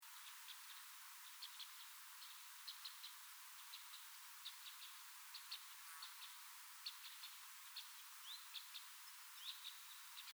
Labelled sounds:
Red Crossbill (Loxia curvirostra)
- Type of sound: flight call
- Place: Naturpark Stromberg-Heuchelberg, Baden-Württemberg, Germany
- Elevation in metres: 360
- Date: 2013-08-07
- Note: Type D. One of two call types I'm regularly observing in this area